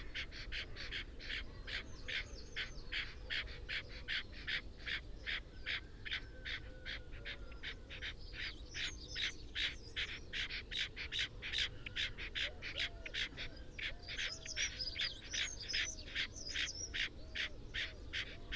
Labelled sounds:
Red-legged Partridge (Alectoris rufa)
- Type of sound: call